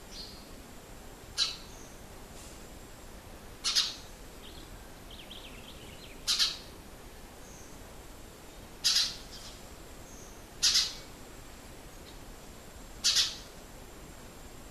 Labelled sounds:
House Sparrow (Passer domesticus)
- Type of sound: Song